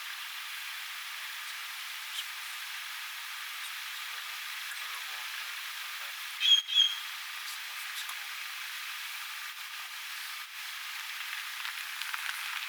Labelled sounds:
Grey Currawong (Strepera versicolor)
- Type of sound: call